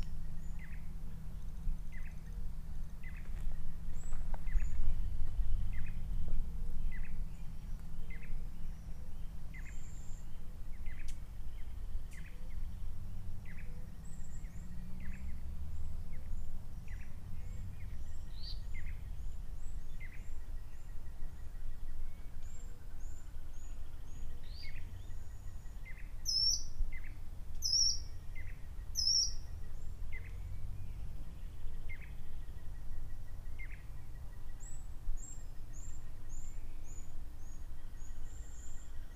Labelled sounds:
Ochre-lored Flatbill (Tolmomyias flaviventris)
- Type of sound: song
- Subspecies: aurulentus
- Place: San Isidro (Predio Corponor), vereda El Tabiro, San Cayetano, Norte de Santander, Colombia
- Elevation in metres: 380
- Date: 2009-12-17 06:00
- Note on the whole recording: Individual singing inside bush at 2 m height. BSA 734